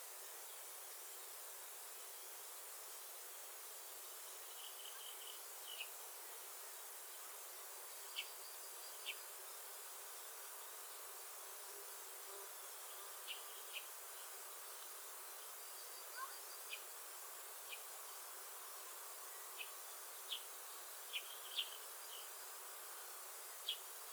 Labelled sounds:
Eurasian Tree Sparrow (Passer montanus)